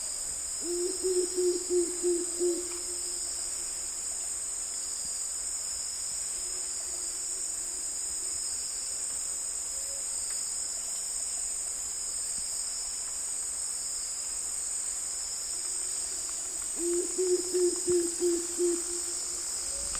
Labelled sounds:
Spectacled Imperial Pigeon (Ducula perspicillata)
- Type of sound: call
- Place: Weda, Central Halmahera, North Maluku, Indonesia
- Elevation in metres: 200
- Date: 2013-09-15 16:00